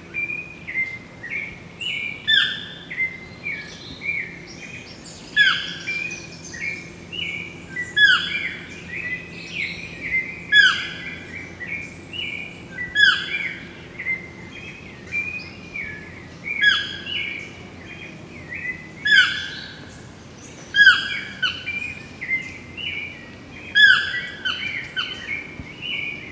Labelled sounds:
Yellow-throated Toucan (Ramphastos ambiguus)
- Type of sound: call